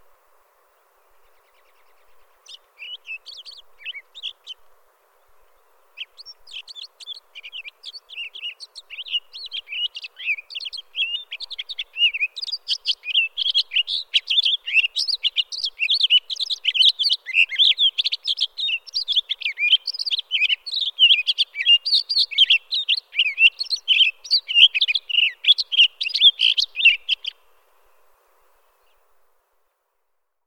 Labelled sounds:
Townsend's Solitaire (Myadestes townsendi)
- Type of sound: song